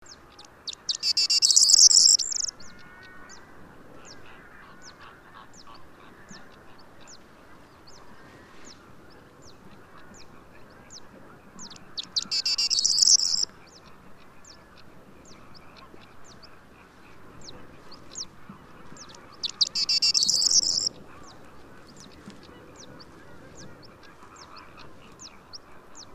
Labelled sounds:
Corn Bunting (Emberiza calandra)
- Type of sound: song
- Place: Oristano, Sardinia, Italy
- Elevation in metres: 0
- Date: 2007-04-07